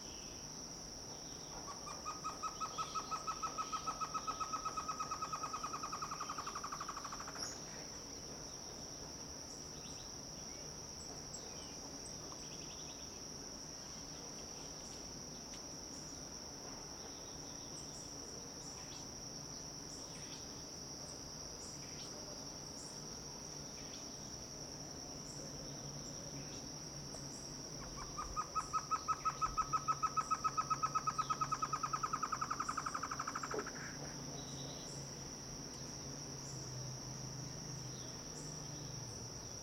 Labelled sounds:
Great Antshrike (Taraba major)
- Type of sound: song